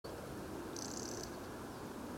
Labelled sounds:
Mistle Thrush (Turdus viscivorus)
- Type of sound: flight call
- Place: Tüki, Tähtvere Parish, Tartu County, Estonia
- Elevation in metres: 30
- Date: 2014-09-09 07:00